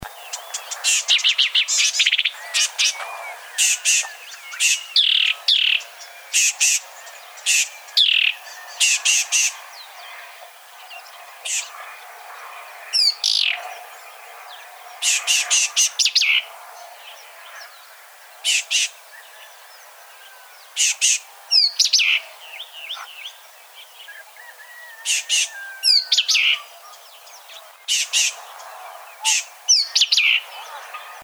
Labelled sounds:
Rattling Cisticola (Cisticola chiniana)
- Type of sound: call
- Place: Karatu, Manyara, Tanzania
- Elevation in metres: 1500
- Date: 2011-11-13 07:16